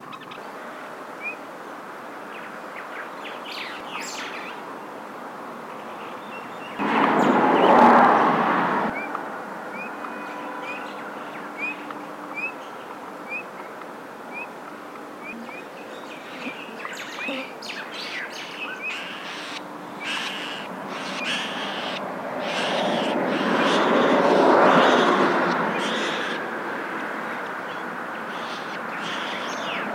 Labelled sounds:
Black-winged Kite (Elanus caeruleus)
- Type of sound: begging call
- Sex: female, male
- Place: Klerksdorp, Southern DC, North West, South Africa
- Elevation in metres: 12
- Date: 2018-05-21 12:30
- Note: As much noise as possible was removed. It was right along main road to Jouberton location with heavy traffic. They were in a row of exotic fir trees on the way to the sewerage works. First a high pitched "peep" "peep". Apparently the female calling the male. Then the male flies in and their is high-pitched "weeugh" sounds. The passing traffic interrupts the recording badly